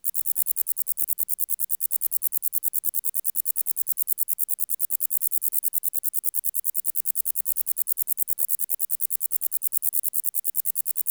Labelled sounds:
Croatian Meadow Bush-cricket (Bicolorana kraussi)
- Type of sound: calling song